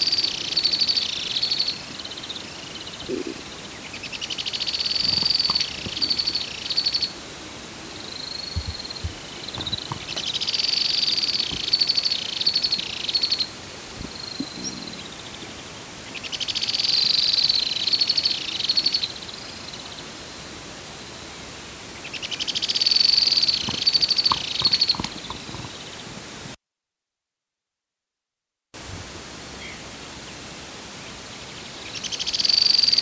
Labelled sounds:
Rusty-vented Canastero (Asthenes dorbignyi)
- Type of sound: dawnsong